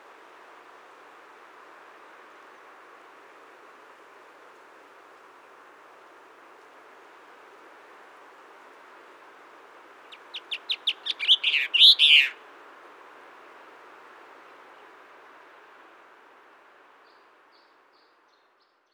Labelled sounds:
Tenerife Blue Chaffinch (Fringilla teydea)
- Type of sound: song